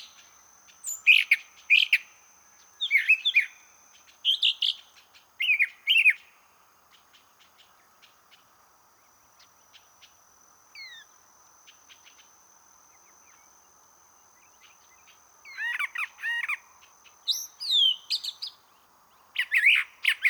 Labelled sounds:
Brown Thrasher (Toxostoma rufum)
- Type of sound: song